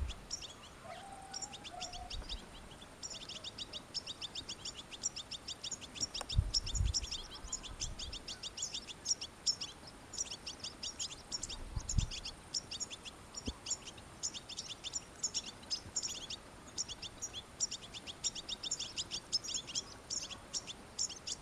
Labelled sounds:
European Goldfinch (Carduelis carduelis)
- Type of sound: call